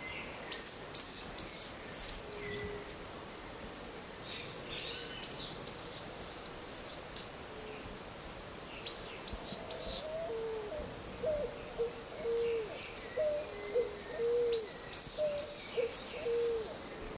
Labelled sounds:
Chestnut-headed Tanager (Thlypopsis pyrrhocoma)
- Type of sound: song